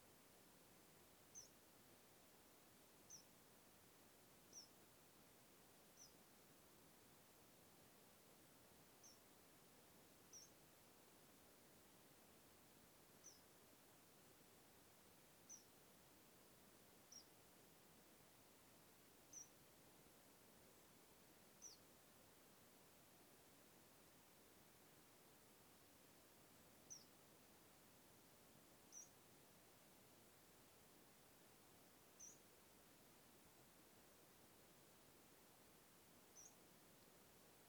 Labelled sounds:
Yellow-browed Warbler (Phylloscopus inornatus)
- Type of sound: call